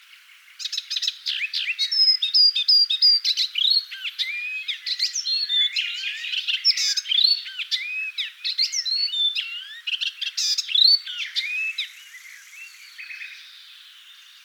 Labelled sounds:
Icterine Warbler (Hippolais icterina)
- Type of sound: song
- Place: Havelland (near Wustermark), Brandenburg, Germany
- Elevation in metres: 30
- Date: 2013-05-09 06:32